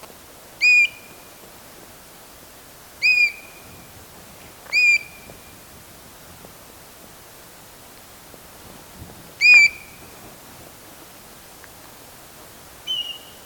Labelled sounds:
European Golden Plover (Pluvialis apricaria)
- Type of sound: flight call
- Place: West Dorset District (near West Bexington), Dorset, England, United Kingdom
- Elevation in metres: 40
- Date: 2017-02-17 22:30
- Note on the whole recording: I was indoors when I first heard the bird calling. I hurried out into the street and started recording. Judging from the volume, the bird must have been close but because of darkness and heavy mist it was not seen at all. The volume and direction of the calls varied and I had the impression that the bird was flying in large circles, c. 200m perhaps. A few quieter calls were heard that were from two different directions. These were clearly not from the circling bird, so certainly two, possibly three, individuals. Calls were lost to hearing in a North Easterly direction. A few clicks edited out